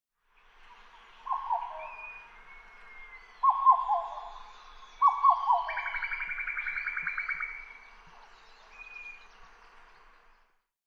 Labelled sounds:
Madagascar Cuckoo (Cuculus rochii)
- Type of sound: call, song
- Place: Ranomafana National Park, Fianarantsoa, Madagascar
- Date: 2012-10-21 10:00
- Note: Male song and female call